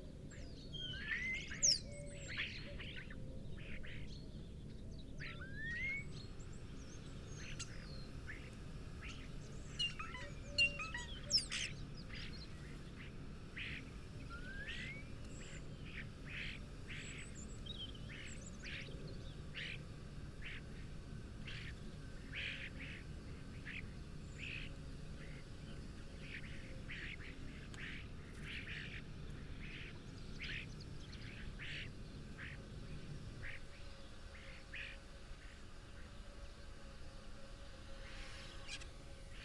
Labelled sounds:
Common Starling (Sturnus vulgaris)